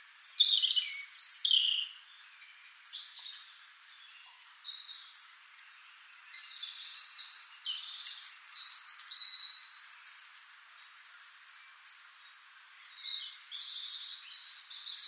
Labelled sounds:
European Robin (Erithacus rubecula)